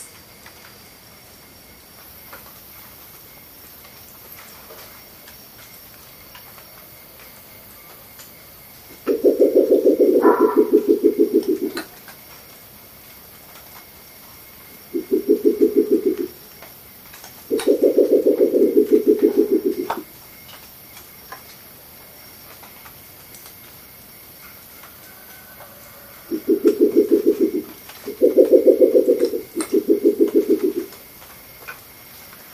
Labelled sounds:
Spectacled Owl (Pulsatrix perspicillata)
- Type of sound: song